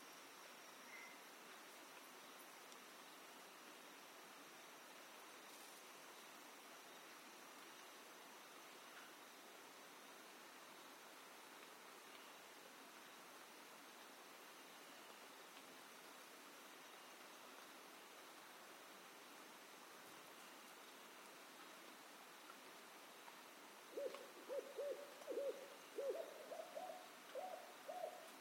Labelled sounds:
Fulvous Owl (Strix fulvescens)